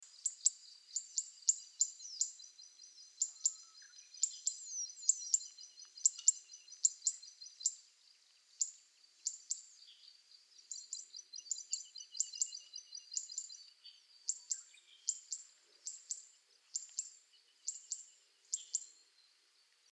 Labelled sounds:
Zitting Cisticola (Cisticola juncidis)
- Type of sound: call
- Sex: male
- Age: adult
- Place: Hengsha Island, Shanghai, Chongming, China
- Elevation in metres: 0
- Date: 2019-04-11 8:20